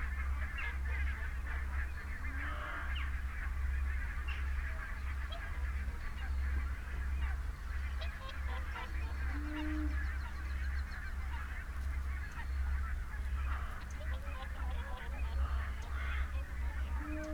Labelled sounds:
Rook (Corvus frugilegus)